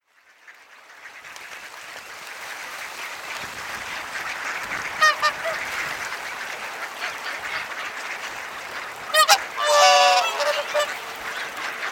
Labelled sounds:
Whooper Swan (Cygnus cygnus)
- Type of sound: call
- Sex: female, male
- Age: adult
- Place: Strömbron (near Stockholm), Stockholm Municipality, Stockholms län, Sweden
- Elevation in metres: 0
- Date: 2021-03-20 08:30
- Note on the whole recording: Pair at feeding station in Stockholm City